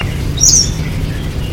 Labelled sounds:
Hume's Leaf Warbler (Phylloscopus humei)
- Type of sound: call
- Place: Hong Kong, China
- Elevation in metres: 200
- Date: 2021-03-20 15:30